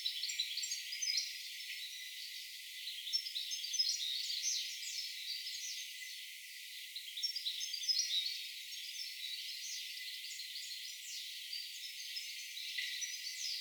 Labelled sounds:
European Goldfinch (Carduelis carduelis)
- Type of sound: song